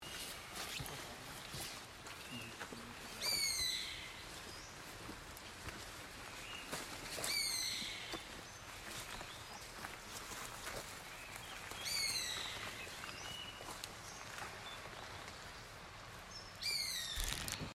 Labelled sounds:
Indian Pitta (Pitta brachyura)
- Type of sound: alarm call, alarm call given to alert chicks
- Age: adult
- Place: Chiplun, Ratnagiri, Maharashtra, India
- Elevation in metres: 10
- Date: 2019-07-13 11:00